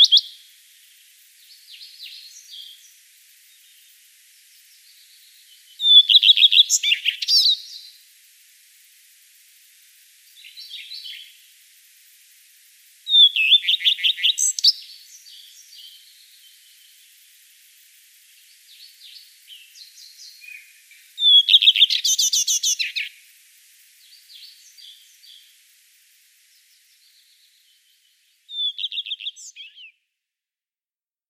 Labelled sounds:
Common Redstart (Phoenicurus phoenicurus)
- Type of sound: song